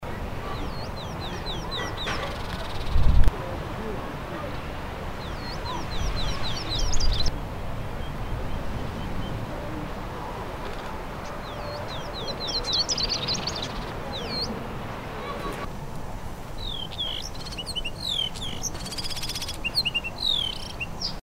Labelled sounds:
Littoral Rock Thrush (Monticola imerina)
- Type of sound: song
- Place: Anakao, Madagascar
- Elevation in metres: 0
- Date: 2013-12-26 11:00